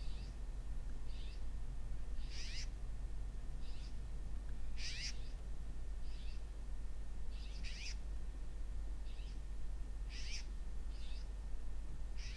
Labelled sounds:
Woodhouse's Scrub Jay (Aphelocoma woodhouseii)
- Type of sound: call